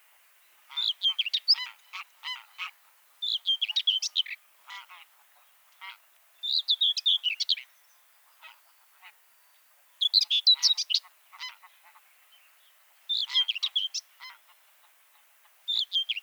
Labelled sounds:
Common Whitethroat (Curruca communis)
- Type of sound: song